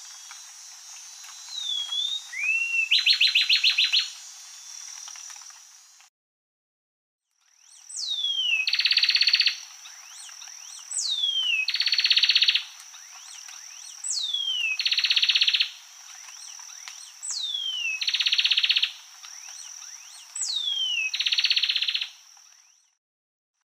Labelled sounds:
Coraya Wren (Pheugopedius coraya)
- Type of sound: song